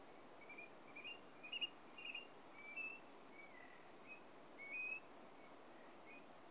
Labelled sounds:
Eurasian Stone-curlew (Burhinus oedicnemus)
- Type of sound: nocturnal flight call
- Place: Arrondissement de Dole (near Champagne-sur-Loue), Jura, Bourgogne-Franche-Comté, France
- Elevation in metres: 280
- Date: 2023-09-03 01:30